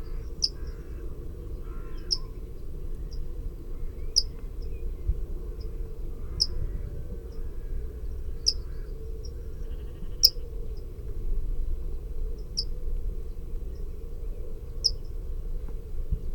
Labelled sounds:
Corn Bunting (Emberiza calandra)
- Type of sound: call